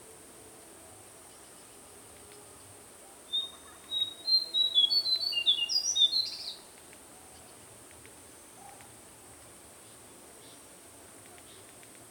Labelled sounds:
Lesser Shortwing (Brachypteryx leucophris)
- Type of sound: song